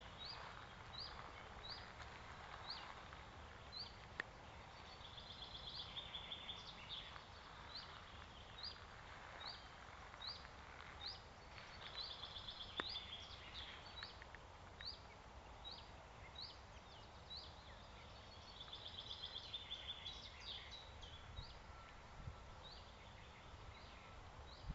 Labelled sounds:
Common Chiffchaff (Phylloscopus collybita)
- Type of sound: call
- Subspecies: abietinus
- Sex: female
- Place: Zvenigovsky District, Mari El Republic, Russian Federation
- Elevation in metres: 60
- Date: 2013-05-09 09:00